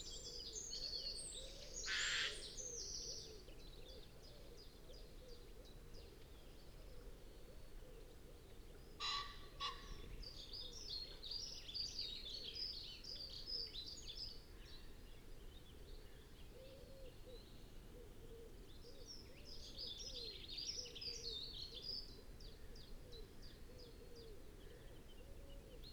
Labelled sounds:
Eurasian Jay (Garrulus glandarius)
- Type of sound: call